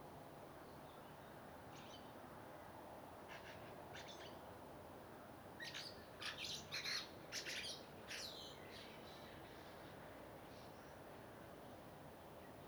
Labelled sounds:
Fieldfare (Turdus pilaris)
- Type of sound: call, nocturnal flight call
- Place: U Joli. Nowacki W. (near Poznań), Poznań, Wielkopolskie, Poland
- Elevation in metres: 80
- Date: 2023-04-04 04:30